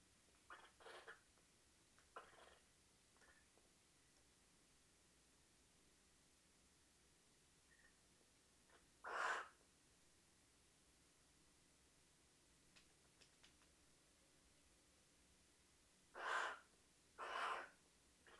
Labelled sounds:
Western Barn Owl (Tyto alba)